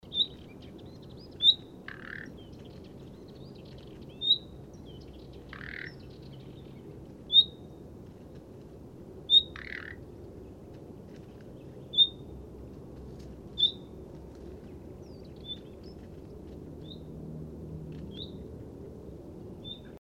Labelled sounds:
Common Nightingale (Luscinia megarhynchos)
- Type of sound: call
- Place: Sant Salvador de les Espases, Spain
- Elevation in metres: 260
- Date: 2017-05-02 09:30